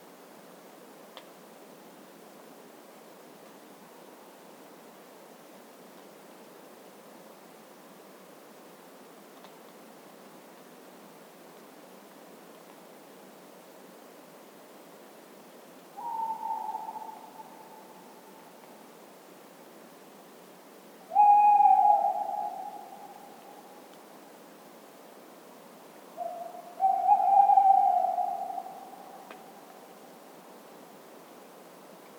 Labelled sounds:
Tawny Owl (Strix aluco)
- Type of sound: song